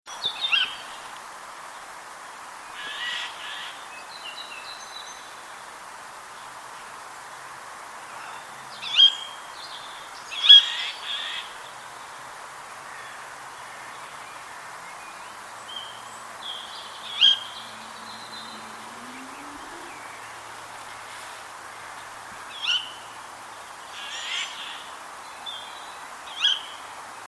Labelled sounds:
Eurasian Jay (Garrulus glandarius)
- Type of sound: calls (Tawny Owl mimicry)
- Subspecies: rufitergum
- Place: City of London Cemetery, Greater London, United Kingdom
- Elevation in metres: 15
- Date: 2009-04-11 09:30